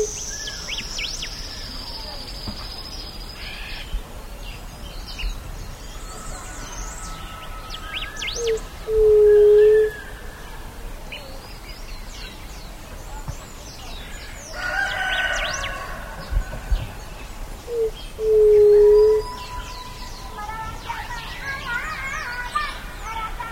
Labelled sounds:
White-tipped Dove (Leptotila verreauxi)
- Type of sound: song